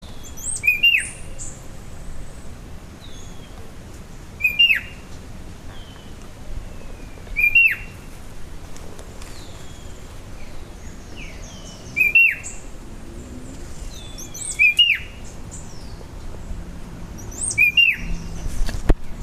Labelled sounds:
Grey-breasted Wood Wren (Henicorhina leucophrys)
- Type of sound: call
- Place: Libano, Colombia
- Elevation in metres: 1600
- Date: 2013-01-28 09:30